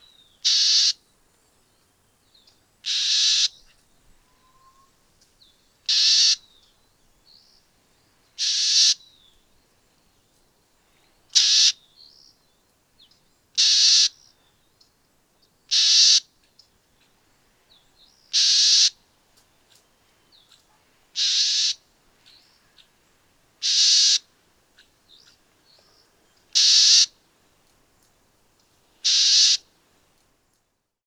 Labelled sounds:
Blyth's Reed Warbler (Acrocephalus dumetorum)